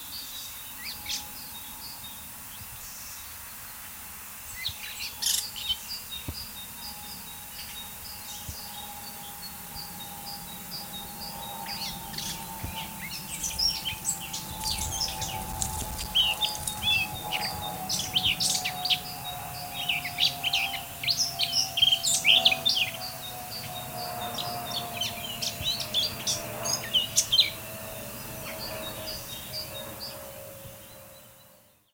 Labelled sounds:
Eurasian Blackcap (Sylvia atricapilla)
- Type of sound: subsong